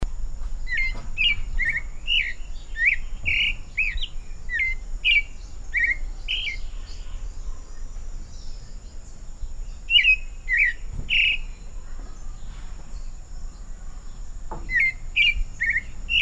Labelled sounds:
Creamy-bellied Thrush (Turdus amaurochalinus)
- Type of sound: song
- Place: Belo Oriente, Belo Oriente, Minas Gerais, Brazil
- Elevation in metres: 260
- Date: 2015-09-25 15:00